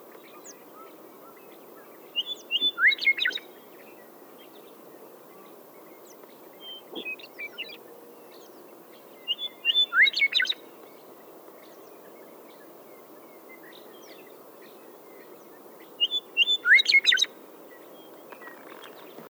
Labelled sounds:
Western Meadowlark (Sturnella neglecta)